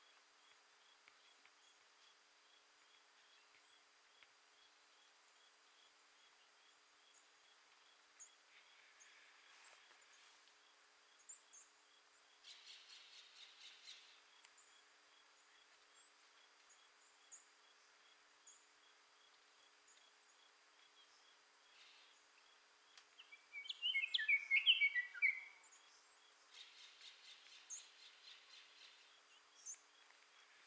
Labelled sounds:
Scott's Oriole (Icterus parisorum)
- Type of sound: song